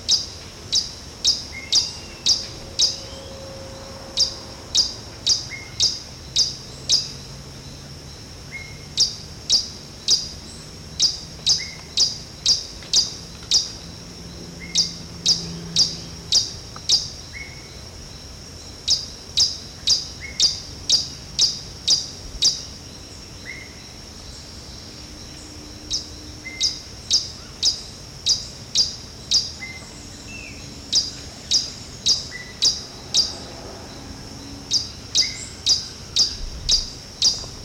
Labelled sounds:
Sparkling Violetear (Colibri coruscans)
- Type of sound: call